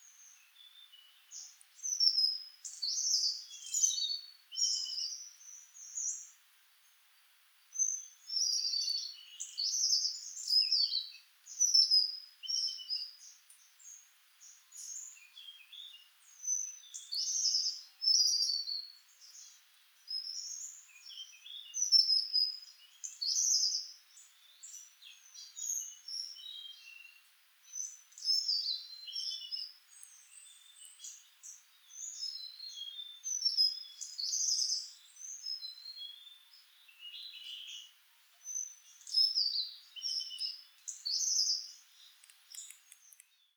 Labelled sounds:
White-gorgeted Flycatcher (Anthipes monileger)
- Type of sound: song